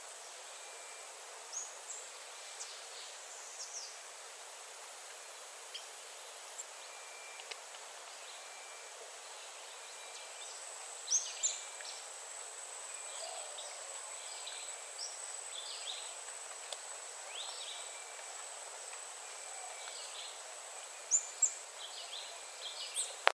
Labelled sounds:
Russet Antshrike (Thamnistes anabatinus)
- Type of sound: call